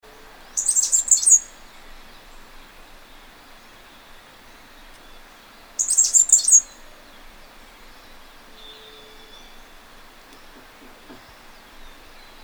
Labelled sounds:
Sooty Grassquit (Asemospiza fuliginosa)
- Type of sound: canto
- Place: Trilha do Portal do Céu, Patrimonio da Penha-ES, Espírito Santo, Brazil
- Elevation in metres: 850
- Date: 2016-09-22 09:50